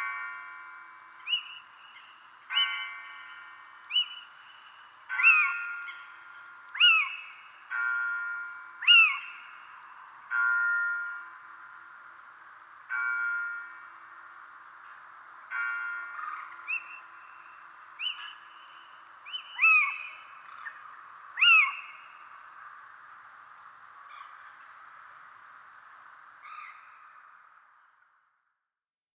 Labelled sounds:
Little Owl (Athene noctua)
- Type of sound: song